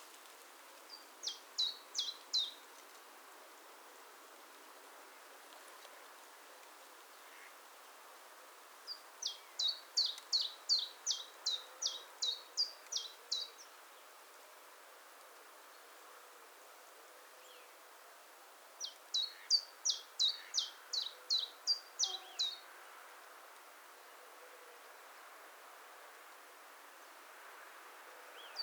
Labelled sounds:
Common Chiffchaff (Phylloscopus collybita)
- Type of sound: song